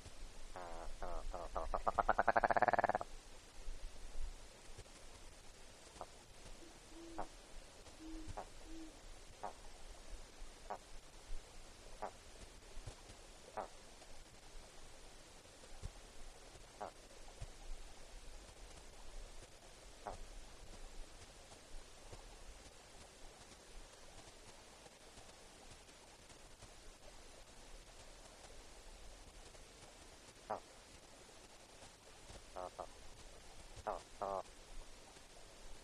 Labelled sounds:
Willow Ptarmigan (Lagopus lagopus)
- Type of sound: call